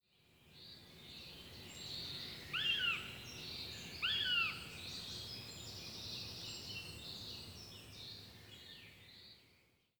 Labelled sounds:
Northern Goshawk (Accipiter gentilis)
- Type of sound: call
- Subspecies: gentilis
- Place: Naturpark Stromberg-Heuchelberg, Baden-Württemberg, Germany
- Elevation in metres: 400
- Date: 2020-05-17 08:49